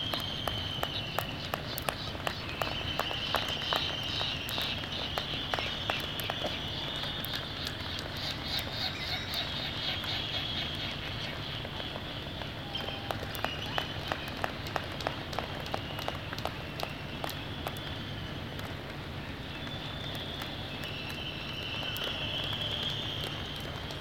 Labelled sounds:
Laysan Albatross (Phoebastria immutabilis)